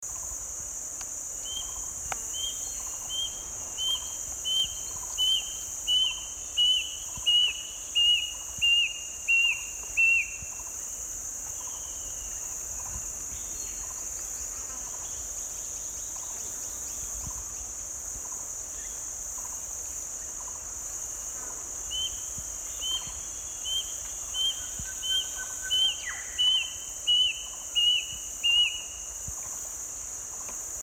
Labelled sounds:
Brush Cuckoo (Cacomantis variolosus)
- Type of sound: song
- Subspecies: oreophilus
- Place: Vanapa River area, Central Province, Papua New Guinea
- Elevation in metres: 30
- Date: 1996-08-02